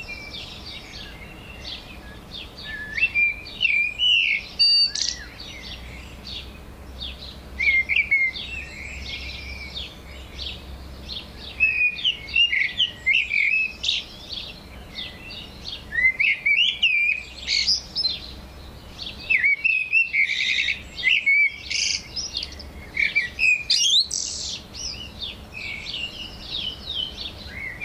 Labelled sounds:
Common Blackbird (Turdus merula)
- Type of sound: song